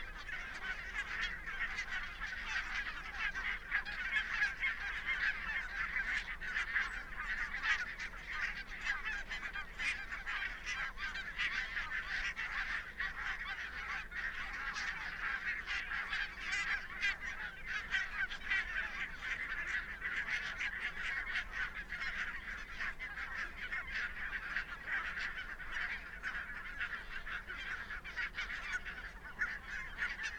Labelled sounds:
Barnacle Goose (Branta leucopsis)